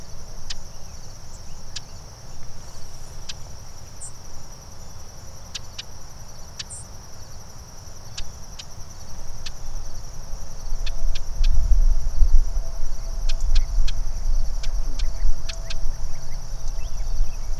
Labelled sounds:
Marsh Wren (Cistothorus palustris)
- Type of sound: call
- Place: Lower Moreland (near Bryn Athyn), Montgomery County, Pennsylvania, United States
- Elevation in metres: 60
- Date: 2023-09-30 08:30